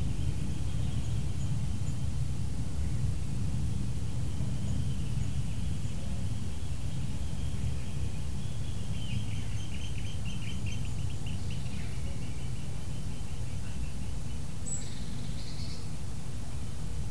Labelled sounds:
Eurasian Oystercatcher (Haematopus ostralegus)
- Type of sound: flight call